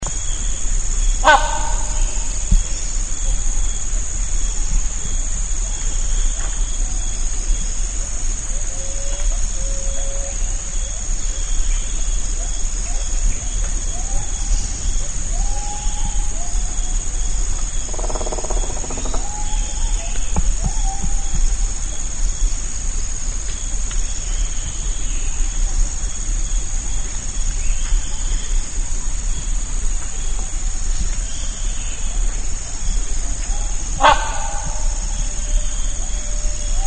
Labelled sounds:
Rhinoceros Hornbill (Buceros rhinoceros)
- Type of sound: call
- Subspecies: rhinoceros
- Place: Johor, Panti Forest Reserve, Ridge Trail, Malaysia
- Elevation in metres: 70
- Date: 2010-10-25 11:02
- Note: One bird from a group of three